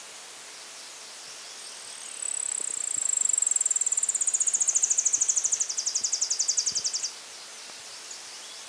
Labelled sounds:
Buff-barred Warbler (Phylloscopus pulcher)
- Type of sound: song
- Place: Darjeeling (near Singalila Forest), Jalpaiguri Division, West Bengal, India
- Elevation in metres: 3500
- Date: 1989-05-20 15:30
- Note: A few birds in smaller birch trees, surrounded by majestic silverfir forest. Dense fog. Same birds as XC637045